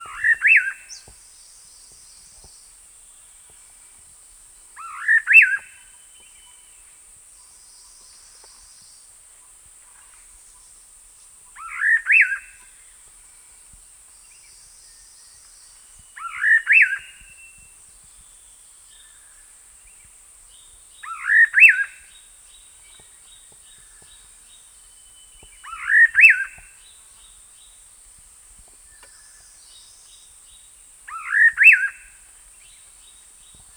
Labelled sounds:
Silver-eared Laughingthrush (Trochalopteron melanostigma)
- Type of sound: call
- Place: Doi Inthanon National Park, Summit, Thailand
- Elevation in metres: 2500
- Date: 2021-03-08 07:30